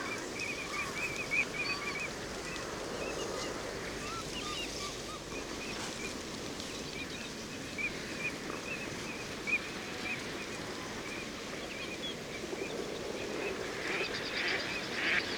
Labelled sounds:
Eurasian Teal (Anas crecca)
- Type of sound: flight call